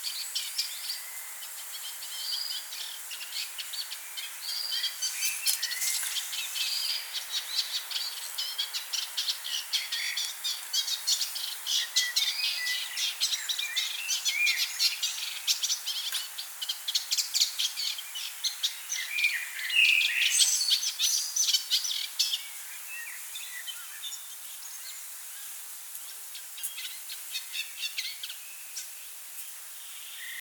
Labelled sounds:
Eurasian Reed Warbler (Acrocephalus scirpaceus)
- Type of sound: song